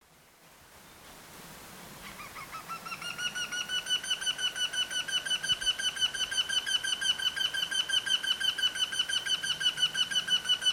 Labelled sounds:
Eurasian Wryneck (Jynx torquilla)
- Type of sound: song
- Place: Soline, Dobrinj, Croatia
- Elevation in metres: 10
- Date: 2023-03-25 06:30